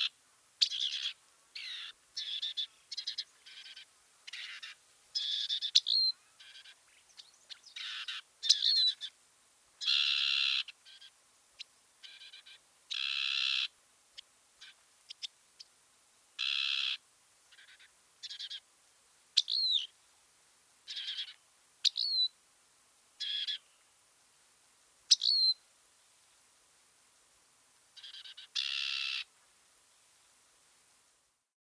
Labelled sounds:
Rock Wren (Salpinctes obsoletus)
- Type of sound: call